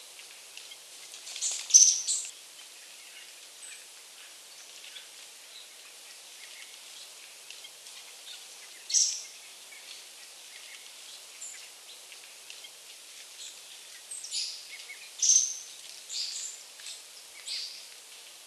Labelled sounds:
Ochre-breasted Foliage-gleaner (Anabacerthia lichtensteini)
- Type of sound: call